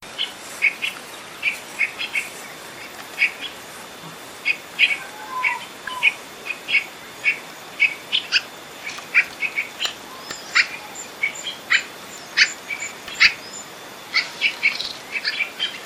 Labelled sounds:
Scarlet-throated Tanager (Compsothraupis loricata)
- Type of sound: song
- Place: Sítio Pau Preto, Potengi-CE, Ceará, Brazil
- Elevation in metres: 550
- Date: 2019-01-06 16:55